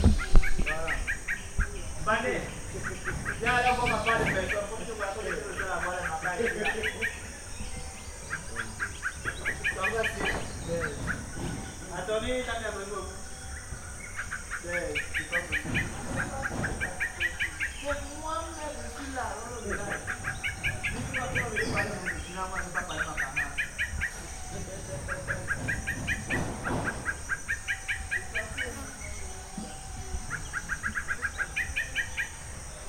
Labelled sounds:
Little Greenbul (Eurillas virens)
- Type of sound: call
- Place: Lobeke National Park, Headquarters, Mambele, Cameroon
- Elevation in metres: 550
- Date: 2019-03-12 10:00
- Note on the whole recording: Probably same male as XC485361. Longer and final cut. There is other male heard at background, but more distant